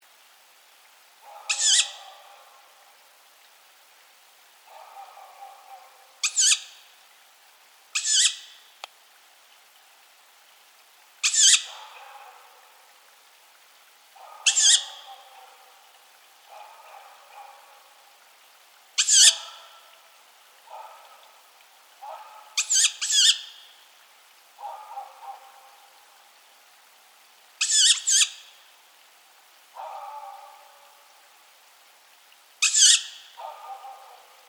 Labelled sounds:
Tawny Owl (Strix aluco)
- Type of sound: begging call
- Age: juvenile
- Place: Priokskiy (near Nizhnij Novgorod), Nizhny Novgorod Urban Okrug, Nizhegorodskaya oblast', Russian Federation
- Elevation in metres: 150
- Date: 2020-04-13 21:05